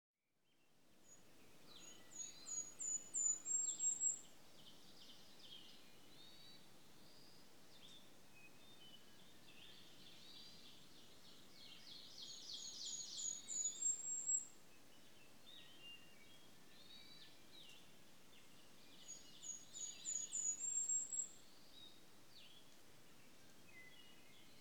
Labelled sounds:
Golden-crowned Kinglet (Regulus satrapa)
- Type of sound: song
- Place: Port L'Hebert Migratory Bird Sanctuary, Nova Scotia, Canada
- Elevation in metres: 10
- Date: 2021-06-19